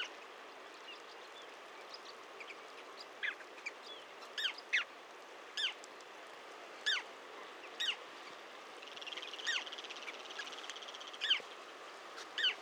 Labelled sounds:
Ruddy Turnstone (Arenaria interpres)